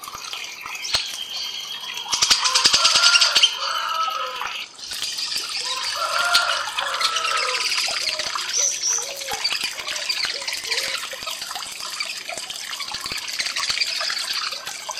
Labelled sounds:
Streaked Flycatcher (Myiodynastes maculatus)
- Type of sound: duet, song
- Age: adult
- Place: Reserva do Setor Sítio de Recreio Caraíbas-Goiânia, Goiás, Brazil
- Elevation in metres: 750
- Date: 2020-10-05 7:49
- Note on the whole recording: Dois casais que me pareceram disputar território